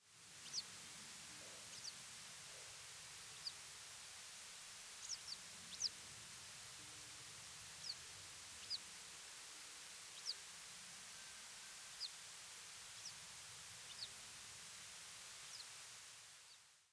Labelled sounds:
Western Yellow Wagtail (Motacilla flava)
- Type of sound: flight call
- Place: Trizac, Cantal, Auvergne-Rhône-Alpes, France
- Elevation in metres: 1300
- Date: 2017-09-16 07:20
- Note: Migration. High-pass filtered (1000Hz, 12dB)